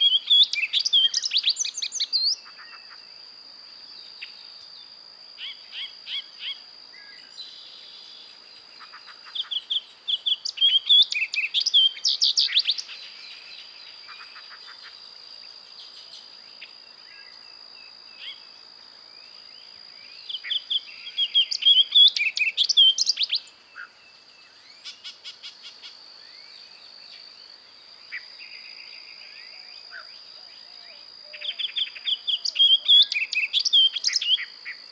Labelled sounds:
Orchard Oriole (Icterus spurius)
- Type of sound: song